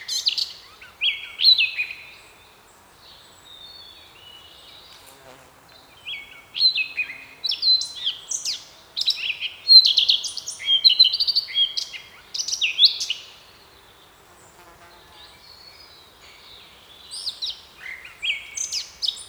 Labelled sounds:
Eurasian Blackcap (Sylvia atricapilla)
- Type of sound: song